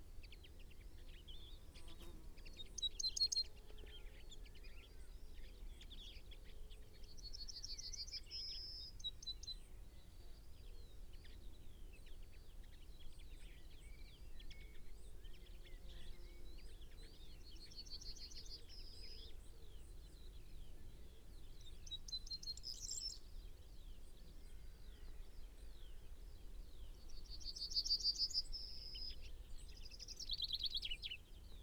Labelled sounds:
Corn Bunting (Emberiza calandra)
- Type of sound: song
- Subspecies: calandra
- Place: Ryedale District (near West Lutton), North Yorkshire, England, United Kingdom
- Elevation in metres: 90
- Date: 2022-06-14 07:17